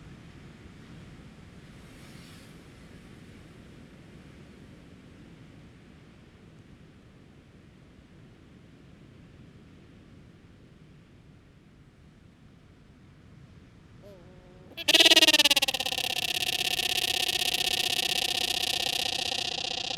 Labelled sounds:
Grey Petrel (Procellaria cinerea)
- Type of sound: song